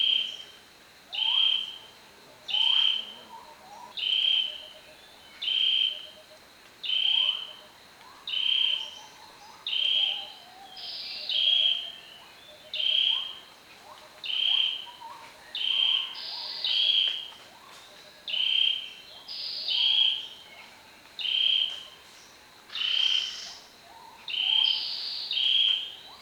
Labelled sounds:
Dark-necked Tailorbird (Orthotomus atrogularis)